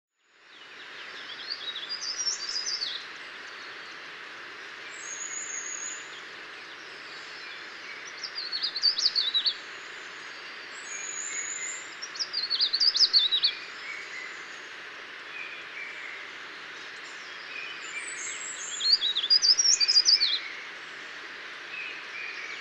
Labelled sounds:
Black-capped White-eye (Zosterops atricapilla)
- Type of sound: song
- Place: Mount Kinabalu lower slopes, Sabah, Borneo, Malaysia
- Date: 2017-02-04 06:45